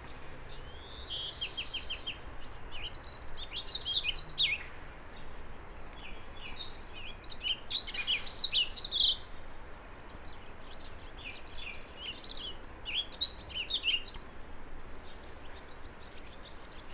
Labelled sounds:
Warbling Vireo (Vireo gilvus)